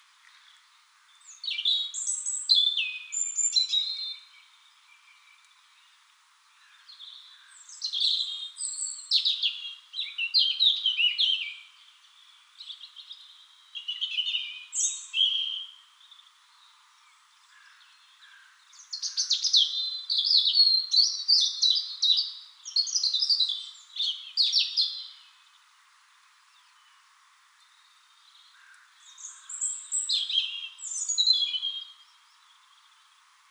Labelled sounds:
European Robin (Erithacus rubecula)
- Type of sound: song
- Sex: male
- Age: adult
- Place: Les préjaudes (near Feuguerolles-Bully), Calvados, Normandy, France
- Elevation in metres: 40
- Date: 2024-04-07 21:11